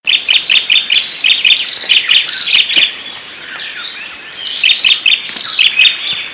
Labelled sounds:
Bar-throated Apalis (Apalis thoracica)
- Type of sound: song
- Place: Chervemba-area_unspecified_meters, Ndundulu Forest, Udzungwa Mts, Tanzania
- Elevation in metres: 2130
- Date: 1991-09-06 06:44
- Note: A duet